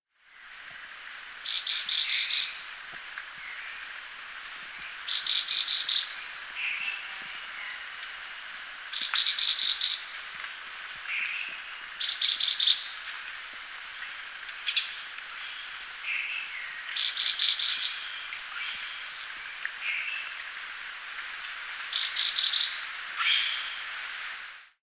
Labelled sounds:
Rufous-bellied Euphonia (Euphonia rufiventris)
- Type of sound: call
- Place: Gavilan road, Amazonas, Venezuela
- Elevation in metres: 100
- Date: 1997-03-28 11:00
- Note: ID certainty 90%. (Archiv. tape 58 side A track 25 seq. A)